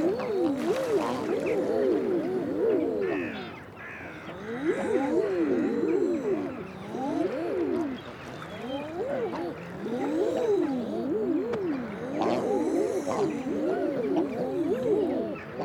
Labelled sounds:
Common Eider (Somateria mollissima)
- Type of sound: call